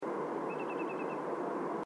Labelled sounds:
Eurasian Whimbrel (Numenius phaeopus)
- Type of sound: flight call
- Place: Thames View Hill, Chafford Hundred, United Kingdom
- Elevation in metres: 30
- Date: 2018-04-13 23:30